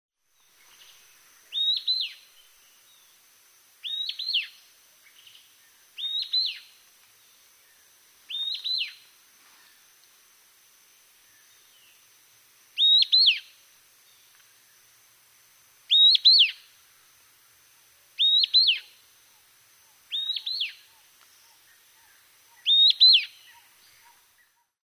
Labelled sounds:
Dot-backed Antbird (Hylophylax punctulatus)